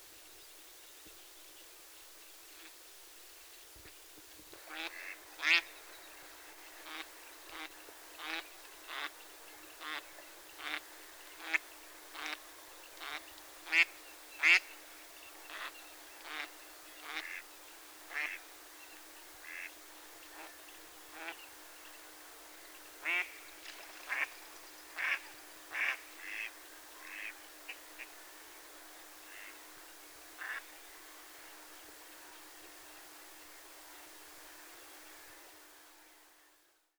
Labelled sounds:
Mallard (Anas platyrhynchos)
- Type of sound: call